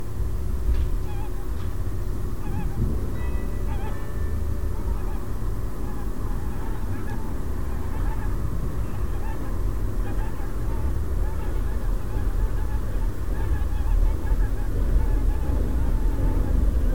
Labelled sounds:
Greater White-fronted Goose (Anser albifrons)
- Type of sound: flight call, nocturnal flight call
- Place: Great Britain (near Hunmanby), North Yorkshire, England, United Kingdom
- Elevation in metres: 60
- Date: 2020-11-05 19:00